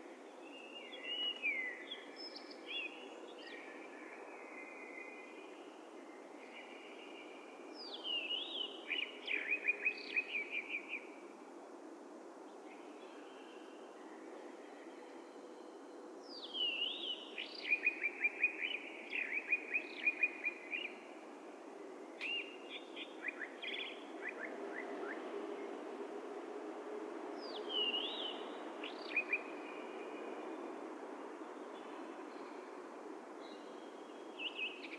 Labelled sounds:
Chinese Blackbird (Turdus mandarinus)
- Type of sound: dawn song